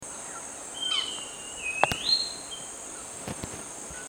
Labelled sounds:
Guianan Schiffornis (Schiffornis olivacea)
- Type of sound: song
- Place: 5km north of Pres. Figueiredo, AM, Brazil
- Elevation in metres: 90
- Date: 2019-08-13 06:00